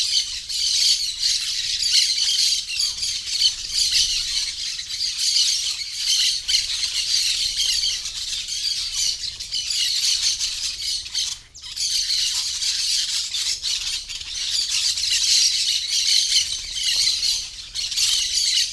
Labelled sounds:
Yellow-chevroned Parakeet (Brotogeris chiriri)
- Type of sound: song